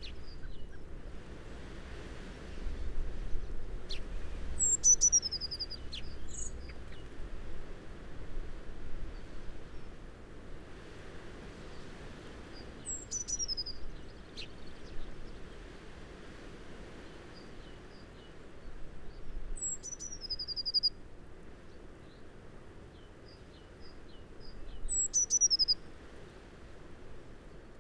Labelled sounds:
Eurasian Blue Tit (Cyanistes caeruleus)
- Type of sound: call